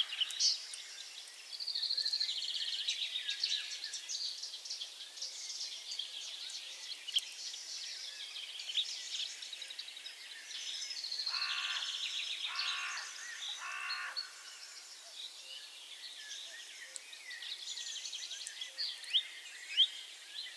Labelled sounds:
Hooded Crow (Corvus cornix)
- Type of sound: call